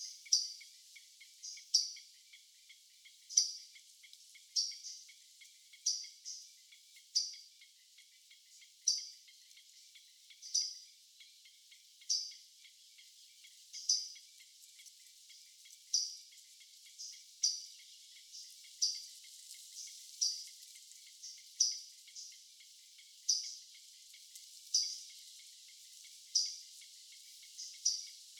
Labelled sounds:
Northern Waterthrush (Parkesia noveboracensis)
- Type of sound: call
- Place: Mazunte, Santa María Tonameca, Oaxaca, Mexico
- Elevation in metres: 10
- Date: 2021-01-07 12:00